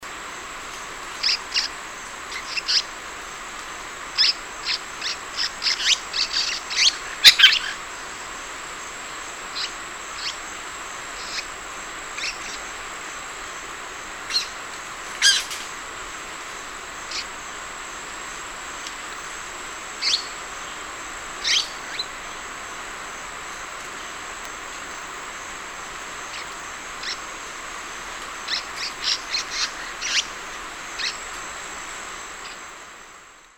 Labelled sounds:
Bald Parrot (Pyrilia aurantiocephala)
- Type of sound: call
- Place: Pousada Thaimaçu. Rio São Benedito, Brazil
- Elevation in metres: 180
- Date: 2003-04-09 16:00
- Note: Natural sounds of 6 birds feeding in a tree in secondary growth beside the river